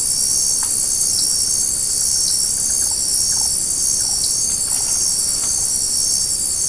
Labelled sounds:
Yellow-billed Cuckoo (Coccyzus americanus)
- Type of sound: call
- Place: Marais de Kaw - secteur patawa, French Guiana
- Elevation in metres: 0
- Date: 2021-08-15 02:00
- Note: Full night recorded. One bird calling at 2:10 morning